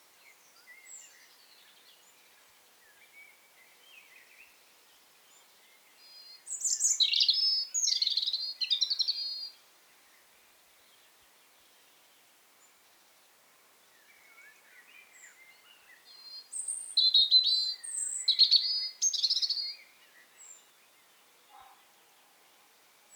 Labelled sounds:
European Robin (Erithacus rubecula)
- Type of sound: song